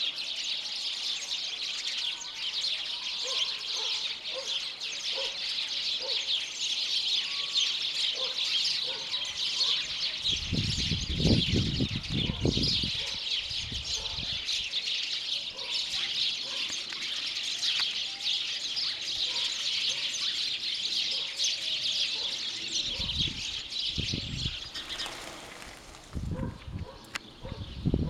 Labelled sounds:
House Sparrow (Passer domesticus)